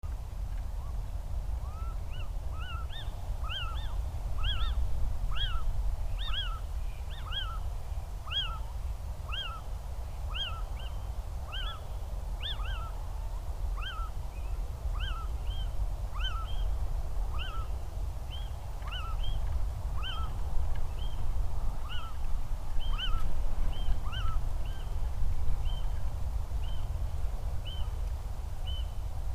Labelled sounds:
Little Owl (Athene noctua)
- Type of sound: call
- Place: espartinas, sevilla, andalucía, Spain
- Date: 2017-03-14